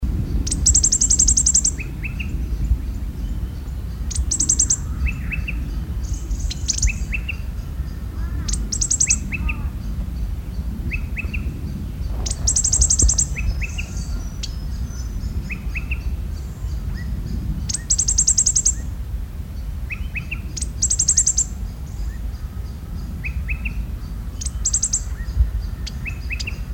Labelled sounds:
Buff-rumped Thornbill (Acanthiza reguloides)
- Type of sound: call, song
- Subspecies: squamata
- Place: Coominglah Forest, North Burnett Regional, Queensland, Australia
- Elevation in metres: 500
- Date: 1998-04-22 09:00